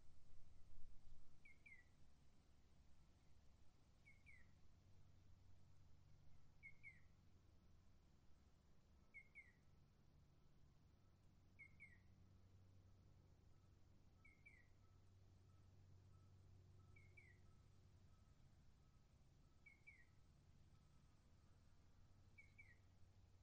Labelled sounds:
Bolivian Antpitta (Grallaria cochabambae)
- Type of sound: call